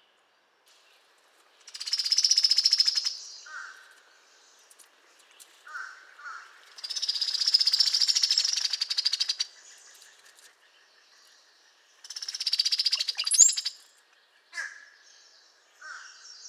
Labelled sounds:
Brown-headed Cowbird (Molothrus ater)